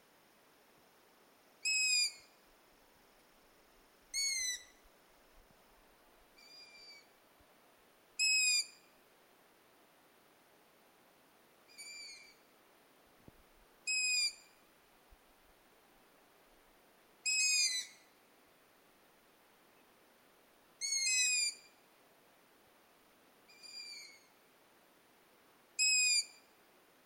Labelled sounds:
Long-eared Owl (Asio otus)
- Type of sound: call